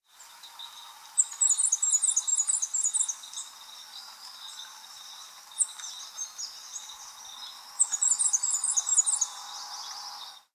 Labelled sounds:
Blue-capped Tanager (Sporathraupis cyanocephala)
- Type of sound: song
- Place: Abra Patricia road, San Martín, Peru
- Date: 2007-12-28 06:30
- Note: ID certainty 100%. (Archiv. tape 523 side A track 9 seq. A)